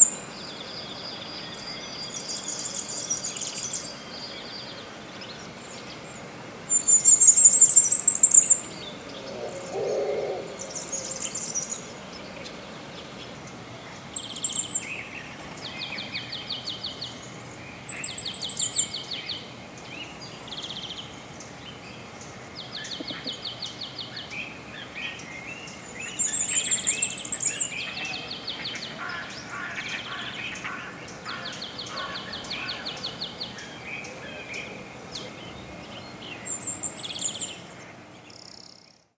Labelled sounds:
Common Firecrest (Regulus ignicapilla)
- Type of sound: song